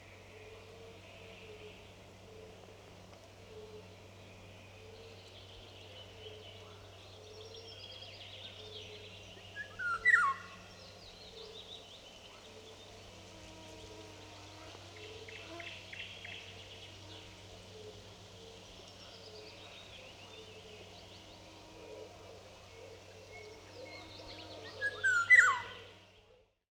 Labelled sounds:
Eurasian Golden Oriole (Oriolus oriolus)
- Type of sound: song